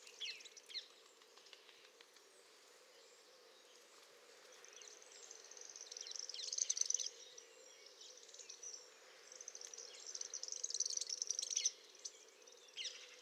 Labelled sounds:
Common Grasshopper Warbler (Locustella naevia)